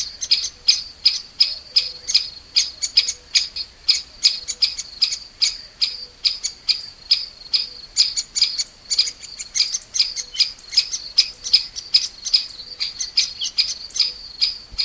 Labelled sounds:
Great Spotted Woodpecker (Dendrocopos major)